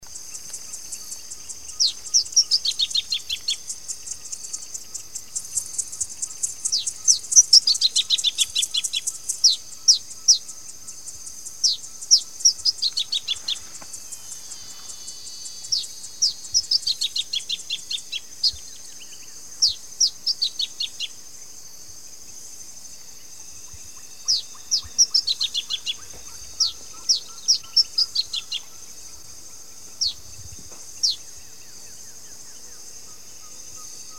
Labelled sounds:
Southern Yellowthroat (Geothlypis velata)
- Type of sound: song, agitated song
- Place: Highway 101 SW de Cataratas de Iguazu, PN Iguazu, Missiones, Argentina
- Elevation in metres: 215
- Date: 2006-03-10